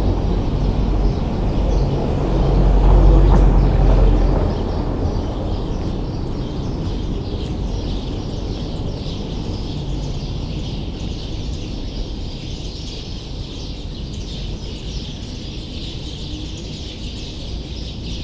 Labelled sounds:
House Sparrow (Passer domesticus)
- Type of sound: song